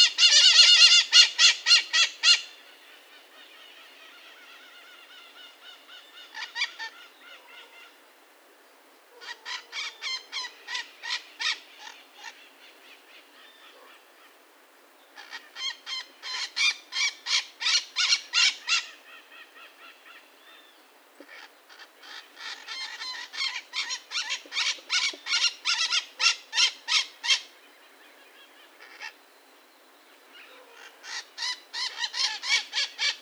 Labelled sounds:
White-eyed Parakeet (Psittacara leucophthalmus)
- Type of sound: song